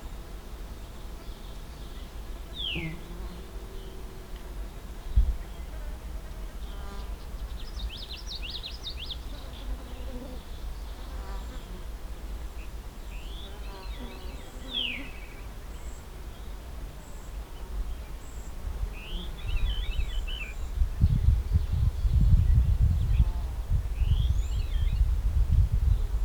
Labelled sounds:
Veery (Catharus fuscescens)